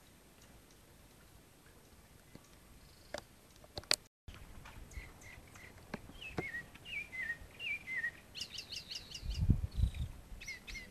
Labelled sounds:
Rufous-bellied Thrush (Turdus rufiventris)
- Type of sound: song